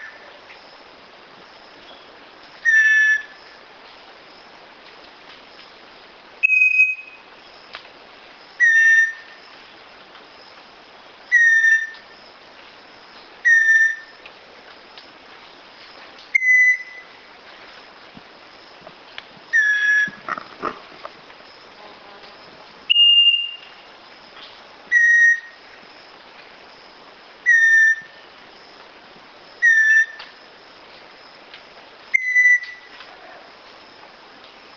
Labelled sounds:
Southern Nightingale-Wren (Microcerculus marginatus)
- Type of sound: song